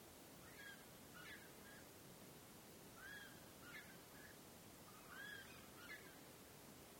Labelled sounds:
African Fish Eagle (Haliaeetus vocifer)
- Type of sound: song
- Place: Karagita, Nakuru County, Kenya
- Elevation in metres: 1900
- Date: 2015-10-16 17:00